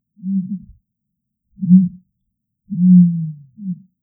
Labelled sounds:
Common Ostrich (Struthio camelus)
- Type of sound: call
- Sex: male
- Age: adult
- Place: Valley Mills, Bosque County, Texas, United States
- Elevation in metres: 200
- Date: 2021-10-28